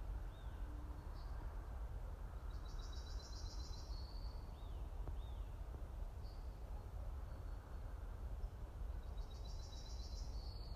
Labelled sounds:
Yellowhammer (Emberiza citrinella)